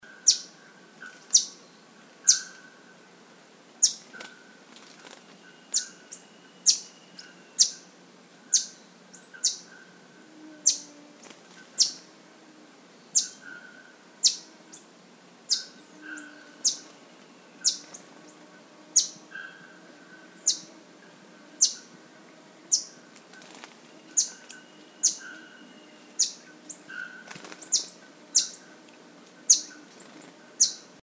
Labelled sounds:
Green Honeycreeper (Chlorophanes spiza)
- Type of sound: call
- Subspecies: axillaris
- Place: Reserva Volta Velha, Itapoá, SC, Brazil
- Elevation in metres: 5
- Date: 2008-08-08 10:23
- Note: Foraging low in a fruiting tree at close range